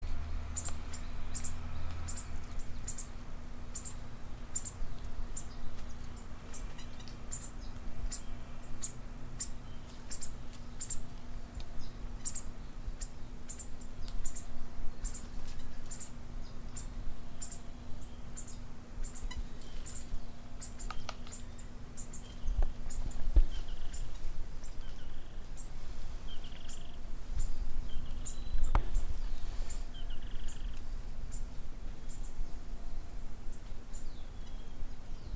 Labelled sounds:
Grass-green Tanager (Chlorornis riefferii)
- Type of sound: call
- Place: Carpish Tunnel, near Huanuco, Peru
- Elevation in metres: 2000
- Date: 2013-06-25 07:45